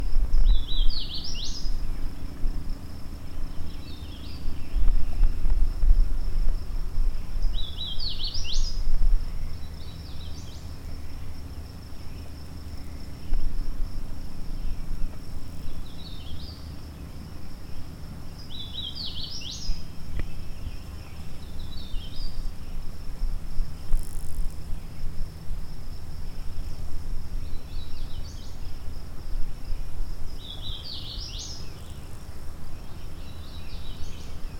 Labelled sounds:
Hooded Warbler (Setophaga citrina)
- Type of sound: call
- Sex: male
- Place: Afton State Park, Washington County, Minnesota, United States
- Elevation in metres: 240
- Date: 2013-06-10 12:30
- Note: Hooded warbler known to nest in this area. On this date I heard two males doing contact call. Bruce Fall is our eBird reviewer. He said this contact call was used after nesting had started